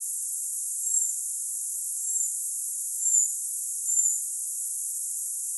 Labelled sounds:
Eurasian Treecreeper (Certhia familiaris)
- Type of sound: call
- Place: Augsburg, Siebentischwald, Schiessplatzheide, Germany
- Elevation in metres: 500
- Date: 2013-10-11 16:00
- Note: in mixed forest near a heath - sound was trapped